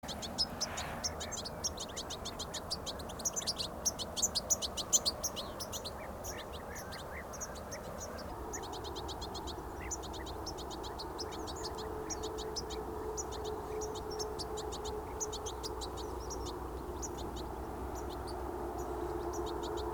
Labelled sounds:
European Goldfinch (Carduelis carduelis)
- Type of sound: begging call
- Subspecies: volgensis
- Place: Cheboksarskiy rayon, Chuvashia, Russian Federation
- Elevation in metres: 80
- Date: 2013-09-08 08:00